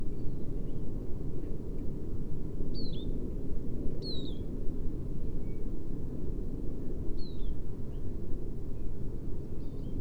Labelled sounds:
Eurasian Siskin (Spinus spinus)
- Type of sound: flight call
- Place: Minnertsga, Waadhoeke, Friesland, Netherlands
- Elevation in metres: 0
- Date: 2024-03-09 07:00